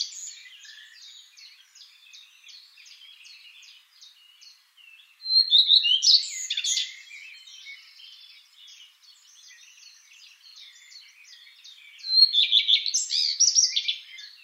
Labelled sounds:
Common Redstart (Phoenicurus phoenicurus)
- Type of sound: song